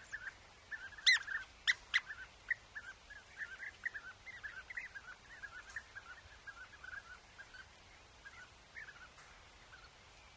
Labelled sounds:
European Bee-eater (Merops apiaster)